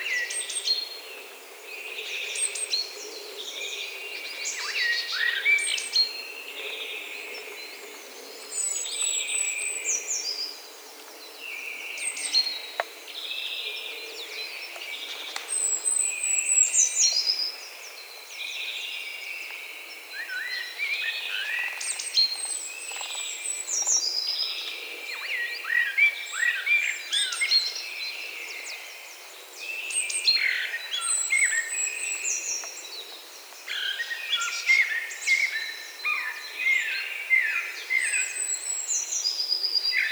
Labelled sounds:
Common Blackbird (Turdus merula)
- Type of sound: song